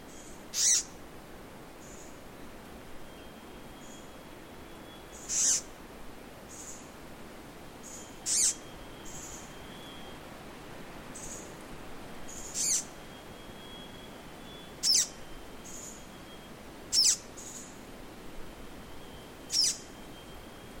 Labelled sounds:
Rufous-tailed Antbird (Drymophila genei)
- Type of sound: call
- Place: Serra dos Órgãos National Park - RJ, Brazil
- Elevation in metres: 1700
- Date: 2017-01-18 09:00